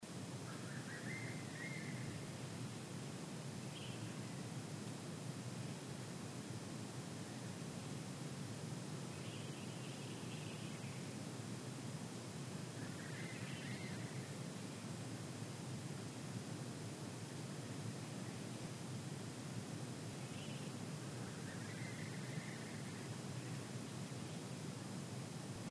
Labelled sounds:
Crested Serpent Eagle (Spilornis cheela)
- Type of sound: flight call
- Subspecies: burmanicus
- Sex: female
- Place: near Saw (on road to Chauk), Myanmar
- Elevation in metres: 500
- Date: 2014-12-08 09:24